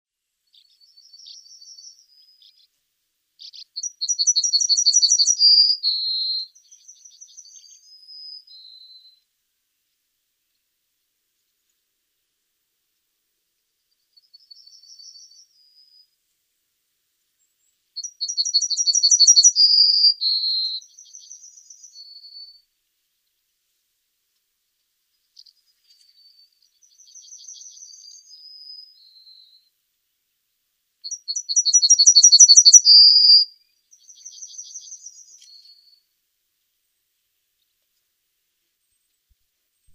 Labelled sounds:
Yellowhammer (Emberiza citrinella)
- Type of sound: song
- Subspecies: citrinella
- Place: Gmina Medyka, przemyski, Województwo podkarpackie, Poland
- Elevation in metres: 280
- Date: 2017-07-21 16:00